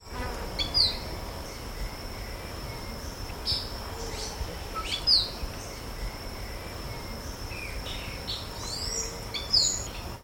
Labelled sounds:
Striolated Manakin (Machaeropterus striolatus)
- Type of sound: song
- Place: Altamira Edo Barinas, Venezuela
- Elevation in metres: 750